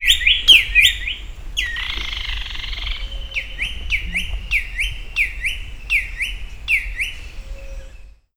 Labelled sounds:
Varzea Schiffornis (Schiffornis major)
- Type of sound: call
- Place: Anavilhanas NP, Novo Airão, Amazonas, Brazil
- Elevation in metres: 10
- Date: 2019-04-02 10:50
- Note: Igapo forest, low level. A group of some three birds